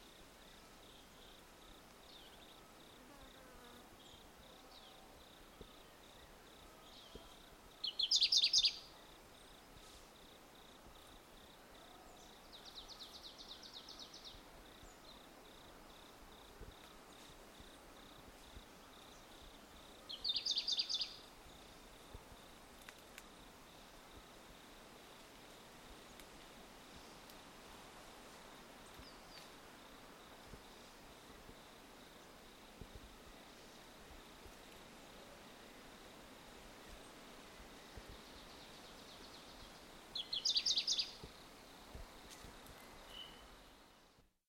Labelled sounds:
Grey-crowned Warbler (Phylloscopus tephrocephalus)
- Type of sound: song